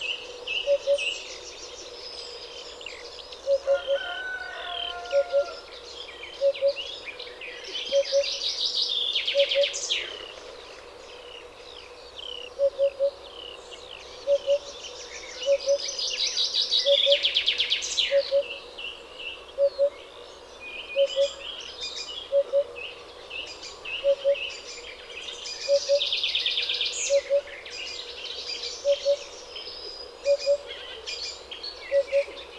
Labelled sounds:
Eurasian Hoopoe (Upupa epops)
- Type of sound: song